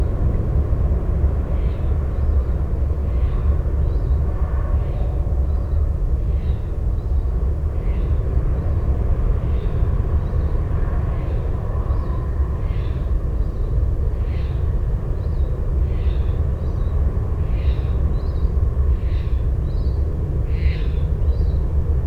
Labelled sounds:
Caspian Tern (Hydroprogne caspia)
- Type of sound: nocturnal flight call
- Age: adult, juvenile
- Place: Devesa de L'Albufera, Valencia, Spain
- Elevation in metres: 0
- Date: 2021-10-13 05:00